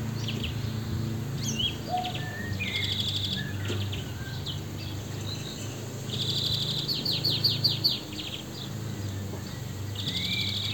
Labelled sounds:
European Greenfinch (Chloris chloris)
- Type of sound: song